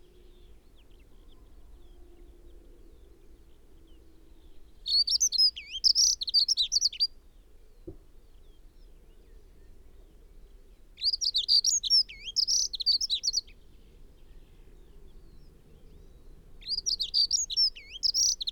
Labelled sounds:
Dunnock (Prunella modularis)
- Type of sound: song